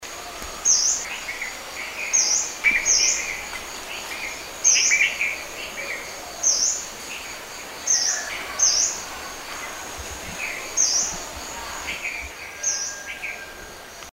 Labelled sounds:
Yellow-browed Warbler (Phylloscopus inornatus)
- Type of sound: call
- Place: Wildgrass Lodge, Golaghat, Assam, India
- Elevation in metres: 90
- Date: 2012-11-24 13:00
- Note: Bird seen high in the canopy of the lodge grounds